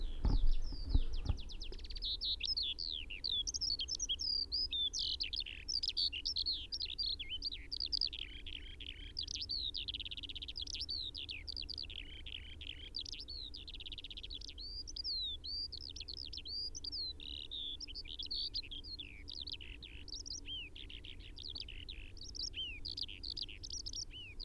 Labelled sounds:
Eurasian Skylark (Alauda arvensis)
- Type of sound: song
- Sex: male
- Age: adult
- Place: Ryedale District, (near West Lutton), North Yorkshire, England, United Kingdom
- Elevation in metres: 90
- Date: 2020-03-20 06:45
- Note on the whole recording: Skylark song ... parabolic dpa 4060s to MixPre3 ... not filtered ... background noise